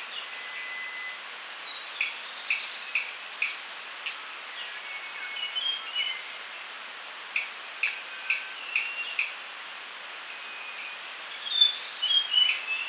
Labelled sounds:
Cockerell's Fantail (Rhipidura cockerelli)
- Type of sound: song